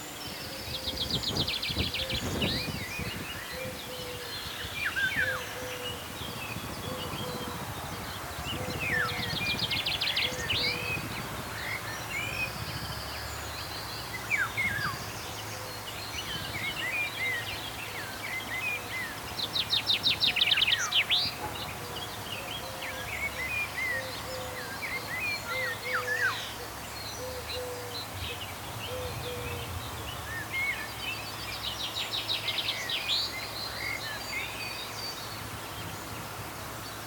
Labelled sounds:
Eurasian Golden Oriole (Oriolus oriolus)
- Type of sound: song